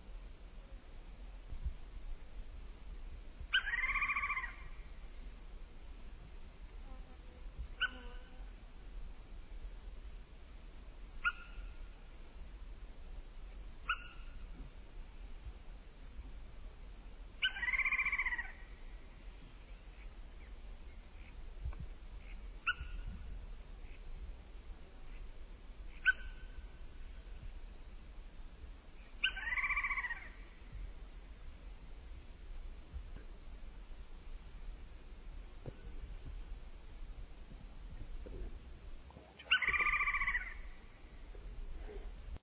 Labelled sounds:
Lineated Woodpecker (Dryocopus lineatus)
- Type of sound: call